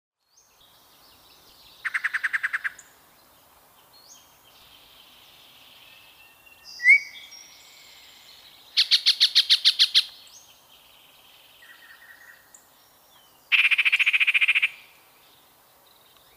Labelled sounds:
Yellow-breasted Chat (Icteria virens)
- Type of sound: song
- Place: Monument Rd and nearby trails, Tijuana River Valley, San Diego, California, United States
- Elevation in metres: 10
- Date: 2019-06-26 08:01